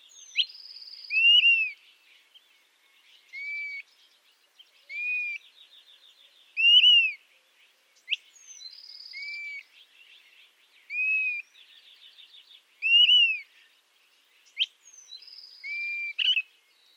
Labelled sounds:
Dusky-capped Flycatcher (Myiarchus tuberculifer)
- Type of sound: dawn song